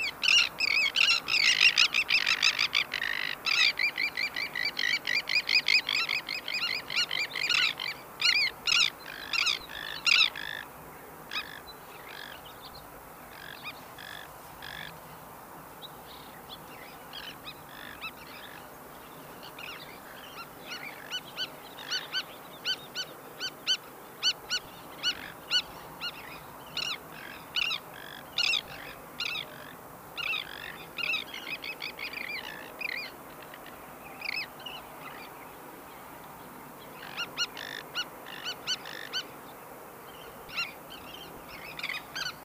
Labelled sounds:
Elegant Tern (Thalasseus elegans)
- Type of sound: flight call